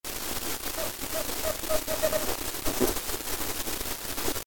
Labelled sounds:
Western Screech Owl (Megascops kennicottii)
- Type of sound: song
- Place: San José de la Joya, Galeana, Nuevo León, Mexico
- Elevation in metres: 2900
- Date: 2023-11-03 21:17